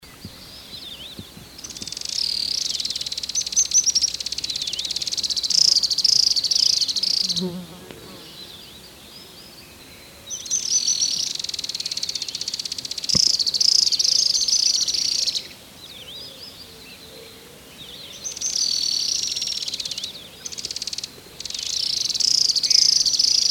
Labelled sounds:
Short-billed Canastero (Asthenes baeri)
- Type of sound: dawnsong
- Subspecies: baeri
- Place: La Rioja: RP 25 (3), Argentina
- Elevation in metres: 331
- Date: 2019-11-01 06:19